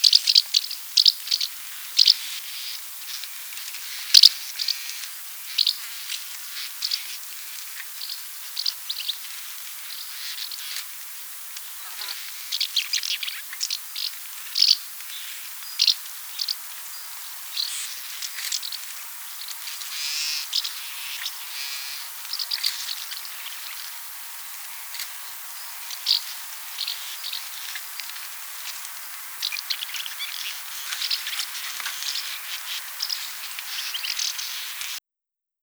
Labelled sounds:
Common House Martin (Delichon urbicum)